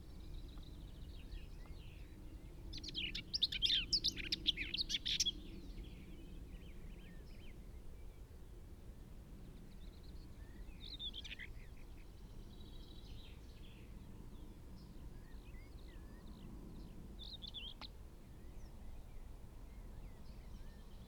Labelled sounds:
Common Whitethroat (Curruca communis)
- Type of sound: song
- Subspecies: communis
- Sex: male
- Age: adult
- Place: Great Britain (near Helperthorpe), North Yorkshire, England, United Kingdom
- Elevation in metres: 80
- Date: 2021-05-13 07:25
- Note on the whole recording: Whitethroat song ... dpa 4060s in a parabolic to MixPre3 ... background noise